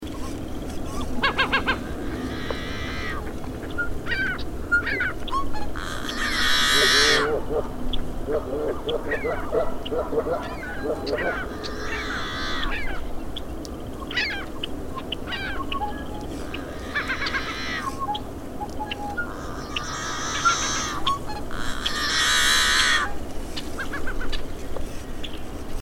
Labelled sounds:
Ring-billed Gull (Larus delawarensis)
- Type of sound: call, calls in flight including laughing series